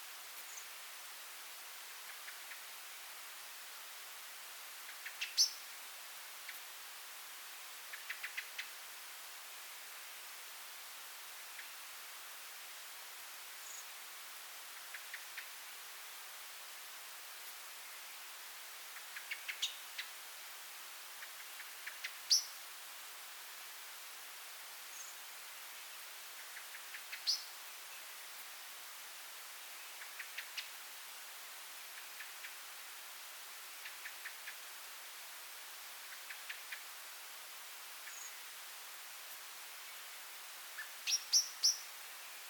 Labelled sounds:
Common Blackbird (Turdus merula)
- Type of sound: call